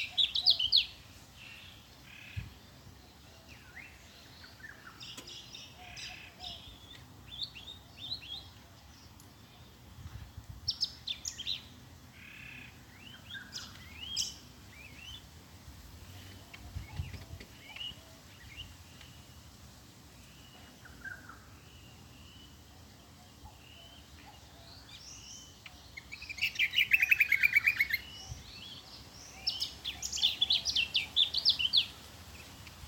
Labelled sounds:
Lemon-bellied Flyrobin (Microeca flavigaster)
- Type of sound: song